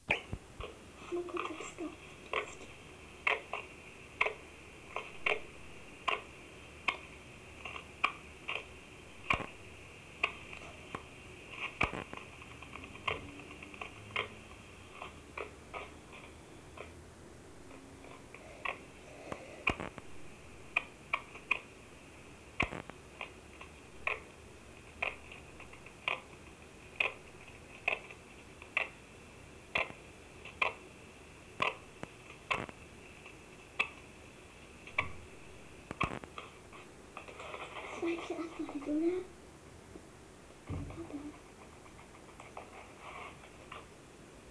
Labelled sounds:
Poecilimon inflatus
- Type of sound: calling song, female song
- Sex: female, male
- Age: adult
- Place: Mugla, Tlos (ca. 20 km ö Fethiye) (29° 23' E, 36° 34' N), coll. K.-G. Heller, location: loc_HEL00017, Turkey
- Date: 2000-06-07 18:30
- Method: studio recording
- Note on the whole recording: original filename: POIN0005.wav, Männchen bat-detector; oder CH5447-8: Duett mit Männchen CH5448